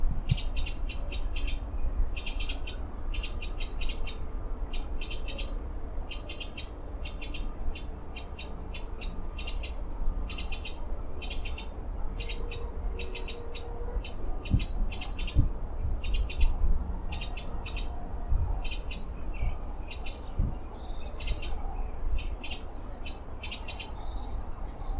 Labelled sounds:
Eurasian Wren (Troglodytes troglodytes)
- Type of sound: alarm call
- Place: Geel, Antwerpen, Vlaanderen, Belgium
- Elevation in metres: 20
- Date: 2017-01-20 10:15